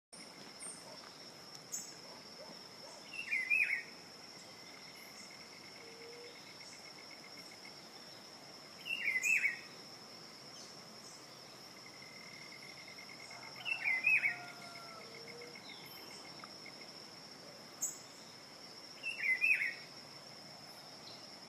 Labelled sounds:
Rufous-browed Peppershrike (Cyclarhis gujanensis)
- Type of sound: song
- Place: Vereda Las Mesitas, Guayabal de Síquima, Cundinamarca, Colombia
- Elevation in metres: 1600
- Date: 2016-12-11 12:11
- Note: Recorded in an area of shade coffee plantations bordering an unpaved road